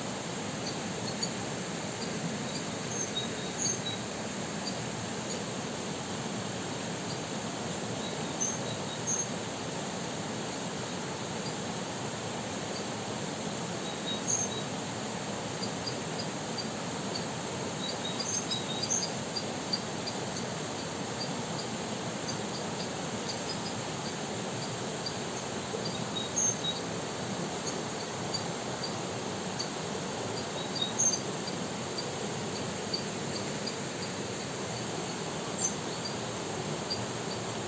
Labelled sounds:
Lesser Spotted Woodpecker (Dryobates minor)
- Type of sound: alarm call